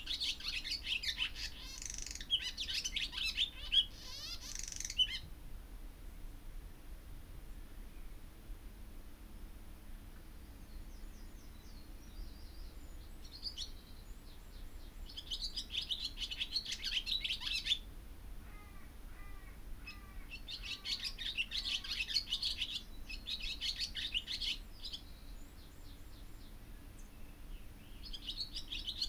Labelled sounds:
Barn Swallow (Hirundo rustica)
- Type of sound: song